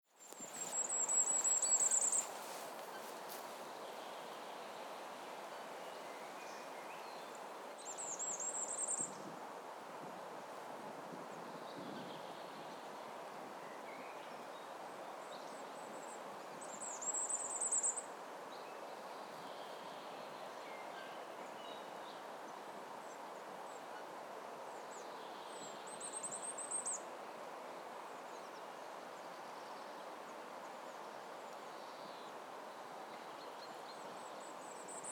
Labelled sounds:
Common Firecrest (Regulus ignicapilla)
- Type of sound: song
- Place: Skogskyrkogården, Stockholm, Sweden
- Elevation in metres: 50
- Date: 2018-05-03 11:00